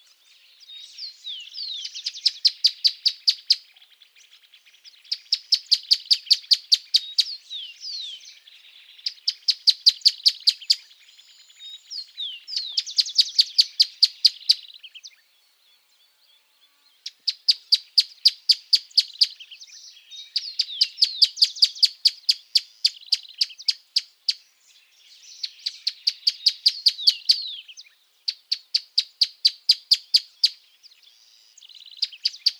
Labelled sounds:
Bolivian Earthcreeper (Tarphonomus harterti)
- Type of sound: song